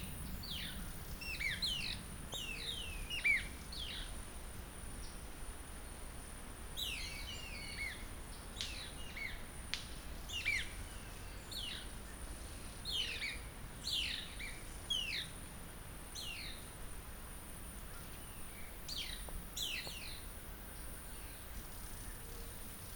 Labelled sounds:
Golden-collared Manakin (Manacus vitellinus)
- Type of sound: song